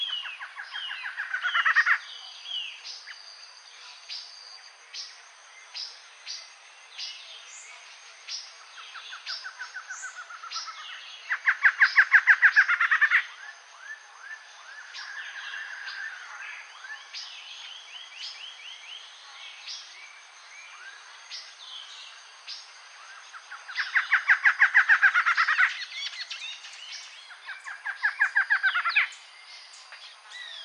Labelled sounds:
Barred Antshrike (Thamnophilus doliatus)
- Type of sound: song
- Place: R’o Yanayacu area near Muyuna lodge, Loreto, Peru
- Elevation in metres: 90
- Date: 2015-05-26 10:00